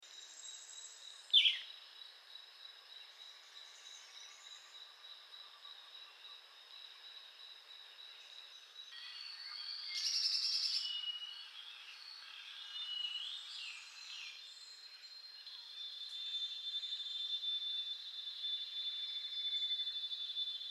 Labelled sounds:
Tschudi's Woodcreeper (Xiphorhynchus chunchotambo)
- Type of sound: call
- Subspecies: brevirostris
- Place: Refugio Volcanes, Samaipata, Florida, Santa Cruz Department, Bolivia
- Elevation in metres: 1000
- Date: 2021-11-23 08:02